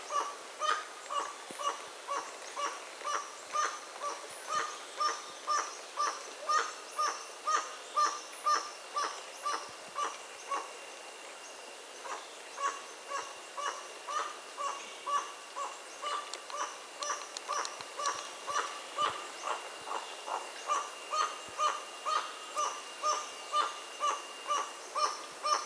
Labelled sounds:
White-throated Toucanet (Aulacorhynchus albivitta)
- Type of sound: song
- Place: Manaure, Cesar, Colombia
- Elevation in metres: 1800
- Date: 2018-12-09 17:00